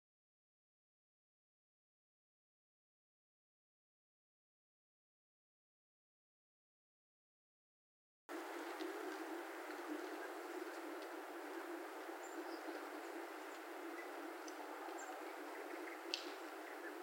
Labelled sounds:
Common Blackbird (Turdus merula)
- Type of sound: call